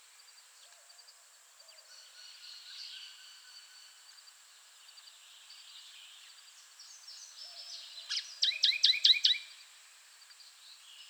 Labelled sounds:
Canyon Towhee (Melozone fusca)
- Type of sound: song